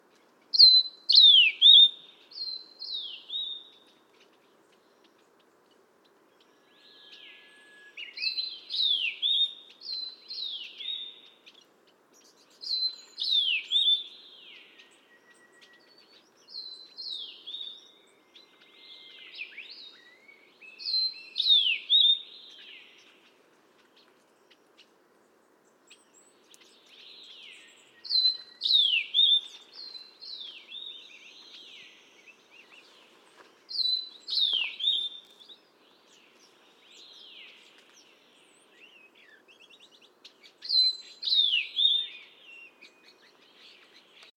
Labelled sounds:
Steere's Liocichla (Liocichla steerii)
- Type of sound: song
- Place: Nanheng, Taiwan
- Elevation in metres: 1000
- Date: 2020-04-13 04:30